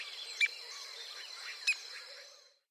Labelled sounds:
Masked Water Tyrant (Fluvicola nengeta)
- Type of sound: call
- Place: Reserva Ecológica de Guapi Açu (REGUA), RJ, Brazil
- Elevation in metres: 30
- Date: 2015-08-26 16:30